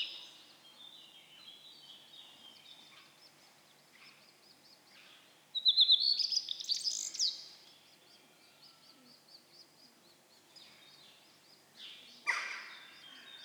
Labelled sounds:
Common Redstart (Phoenicurus phoenicurus)